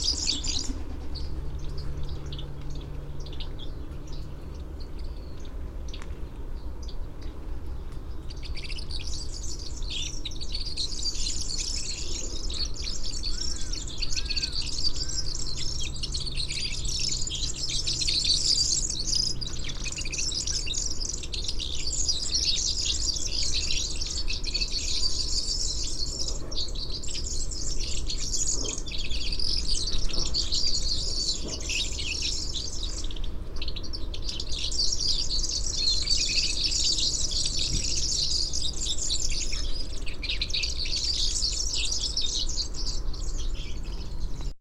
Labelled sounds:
Corn Bunting (Emberiza calandra)